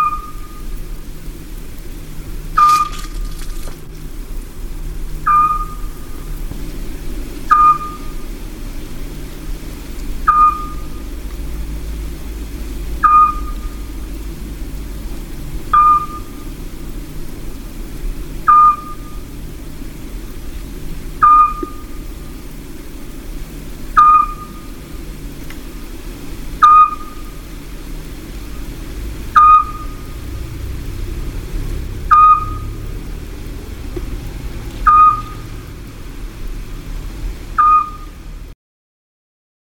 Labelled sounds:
Eurasian Scops Owl (Otus scops)
- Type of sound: song